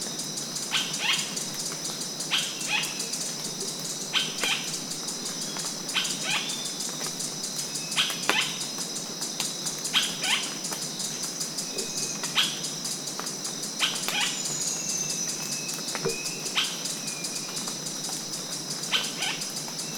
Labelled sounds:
White-eyed Foliage-gleaner (Automolus leucophthalmus)